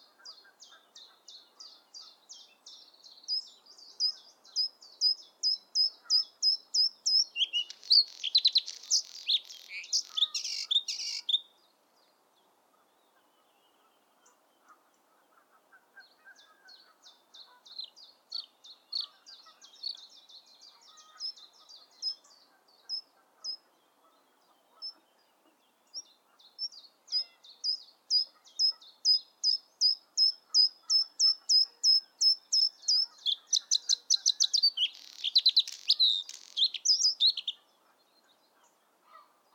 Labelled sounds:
Bluethroat (Luscinia svecica)
- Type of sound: song